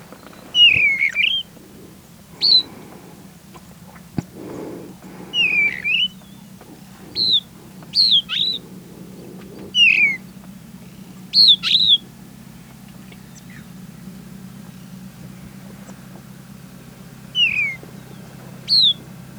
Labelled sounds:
Sooty Chat (Myrmecocichla nigra)
- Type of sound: song
- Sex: male
- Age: adult
- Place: Maasai Mara National Park, Kenya
- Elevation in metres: 1600
- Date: 2023-06-10 06:30